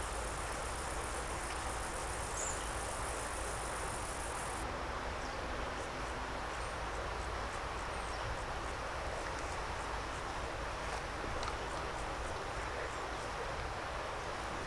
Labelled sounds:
Rufous Grasshopper (Gomphocerippus rufus)
- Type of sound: calling song